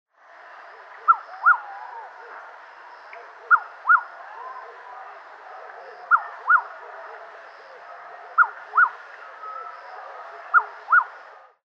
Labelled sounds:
Freckled Nightjar (Caprimulgus tristigma)
- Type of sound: song
- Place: Negash lodge, Ethiopia
- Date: 2015-12-20 19:00